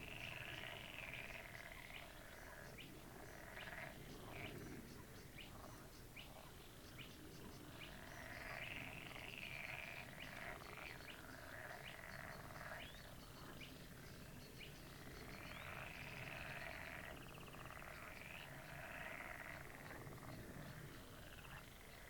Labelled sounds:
Baillon's Crake (Zapornia pusilla)
- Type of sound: song